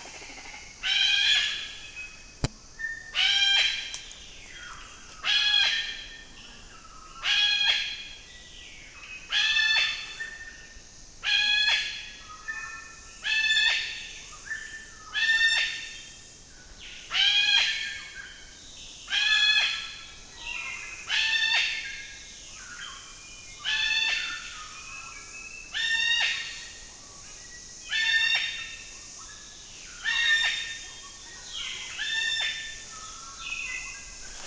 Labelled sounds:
Blue-eyed Cockatoo (Cacatua ophthalmica)
- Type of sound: call